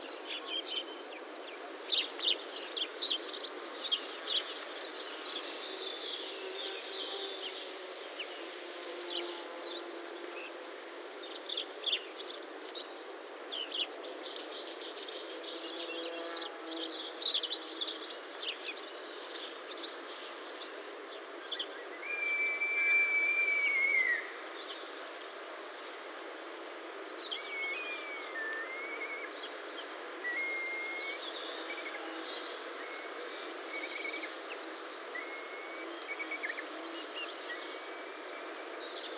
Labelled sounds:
Red Kite (Milvus milvus)
- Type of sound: call